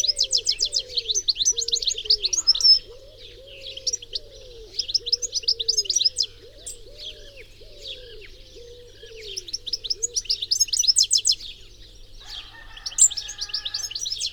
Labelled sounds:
European Goldfinch (Carduelis carduelis)
- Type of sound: song